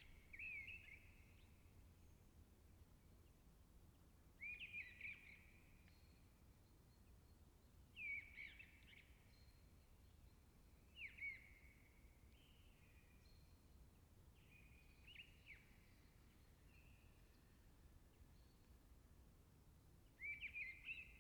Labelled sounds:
Mistle Thrush (Turdus viscivorus)
- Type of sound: song